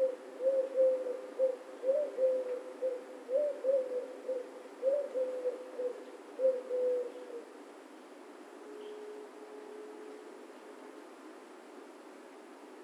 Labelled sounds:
Eurasian Collared Dove (Streptopelia decaocto)
- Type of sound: song